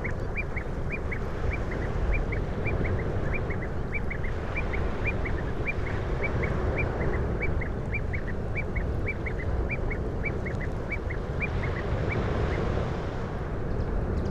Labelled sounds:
Common Ringed Plover (Charadrius hiaticula)